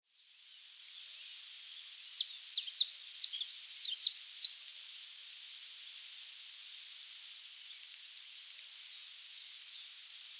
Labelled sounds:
Blue-and-yellow Tanager (Rauenia bonariensis)
- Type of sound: song
- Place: El Relincho, Ecilda Paulier, San Jose, Uruguay
- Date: 2004-01-20